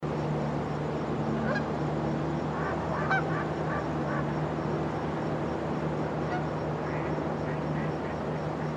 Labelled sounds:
Canada Goose (Branta canadensis)
- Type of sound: call
- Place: Encanto Park (near Phoenix), Maricopa County, Arizona, United States
- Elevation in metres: 340
- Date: 2019-07-31 05:46